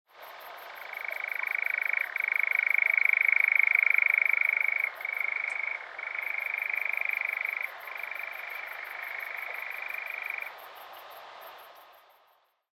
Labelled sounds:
European Nightjar (Caprimulgus europaeus)
- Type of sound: song
- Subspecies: meridionalis
- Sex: male
- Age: adult
- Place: Pag (near Novalja), Općina Novalja, Ličko-senjska županija, Croatia
- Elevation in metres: 10
- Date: 2021-08-15 04:00